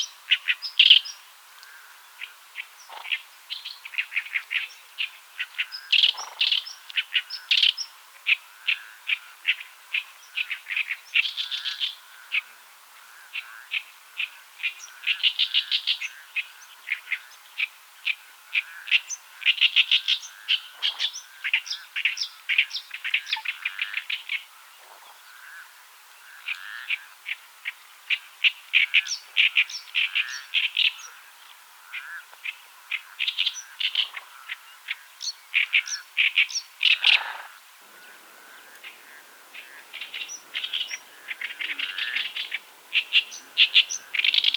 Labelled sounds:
Oriental Reed Warbler (Acrocephalus orientalis)
- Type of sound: song